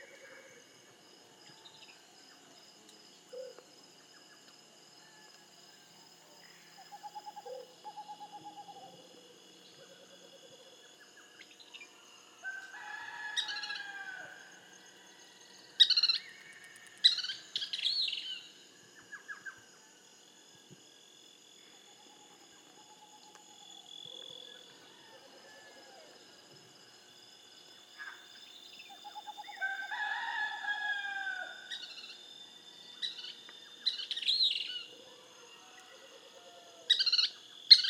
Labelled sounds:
Western Screech Owl (Megascops kennicottii)
- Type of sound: song